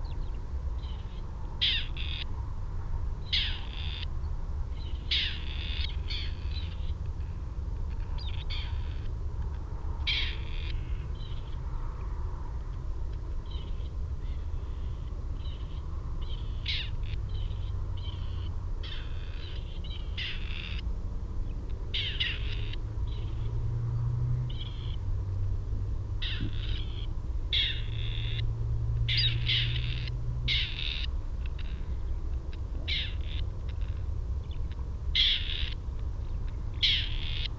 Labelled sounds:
Grey Partridge (Perdix perdix)
- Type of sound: call